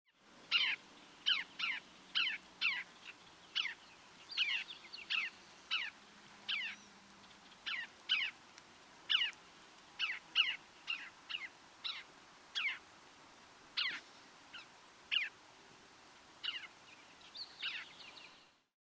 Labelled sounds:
House Wren (Troglodytes aedon)
- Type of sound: call
- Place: PNN Sumapáz, laguna de Chisacá, Colombia
- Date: 2021-11-26 10:00